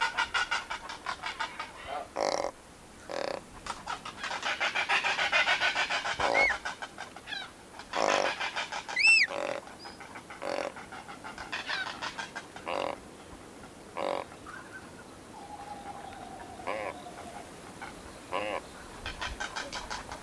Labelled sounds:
Swallow-tailed Gull (Creagrus furcatus)
- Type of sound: song